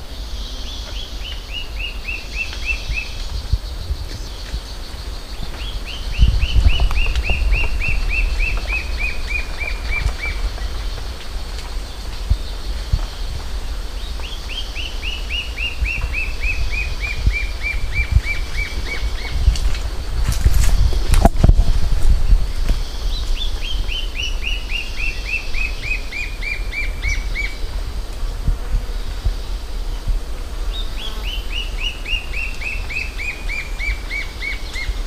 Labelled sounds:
White-flanked Antwren (Myrmotherula axillaris)
- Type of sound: song